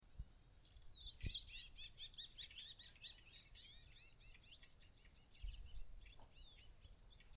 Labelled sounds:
Masked Gnatcatcher (Polioptila dumicola)
- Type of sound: call, song
- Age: adult
- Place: Colón, Departamento Colón, Entre Ríos, Argentina
- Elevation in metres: 10
- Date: 2020-04-01 18:00